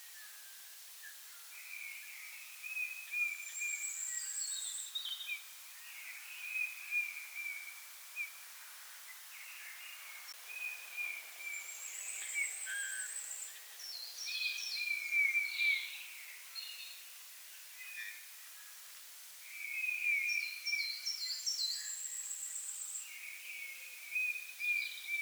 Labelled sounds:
Eurasian Bullfinch (Pyrrhula pyrrhula)